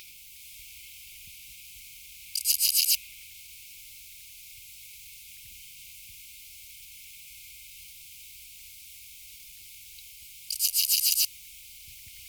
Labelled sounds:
Slim Greek Bush-cricket (Parnassiana tenuis)
- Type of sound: calling song
- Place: Tsoumerka mountains E Arta, Greece
- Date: 1978-08-16 22:00